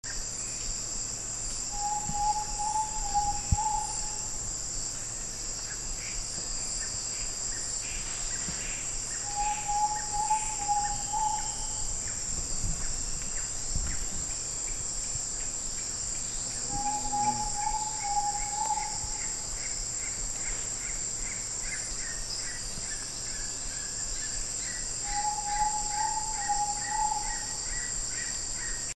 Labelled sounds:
Snethlage's Antpitta (Hylopezus paraensis)
- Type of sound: song
- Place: Serra dos Carajás, PA, Brazil
- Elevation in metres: 400
- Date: 2008-02-17 17:00
- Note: I reduced intervals between sequences